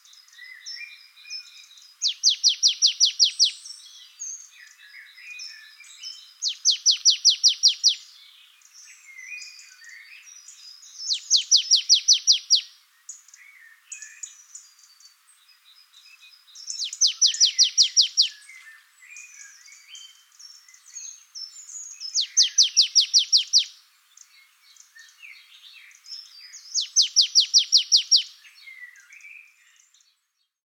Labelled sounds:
Marsh Tit (Poecile palustris)
- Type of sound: song